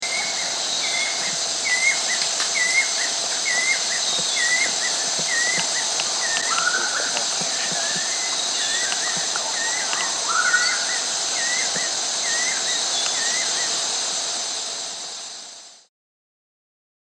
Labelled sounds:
Banded Kingfisher (Lacedo pulchella)
- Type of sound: song
- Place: Danum Valley, Sabah, Borneo, Malaysia